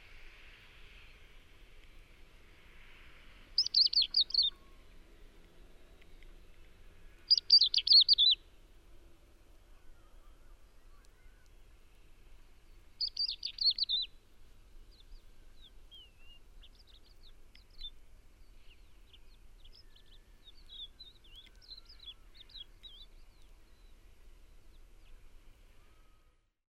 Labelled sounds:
Crested Lark (Galerida cristata)
- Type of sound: song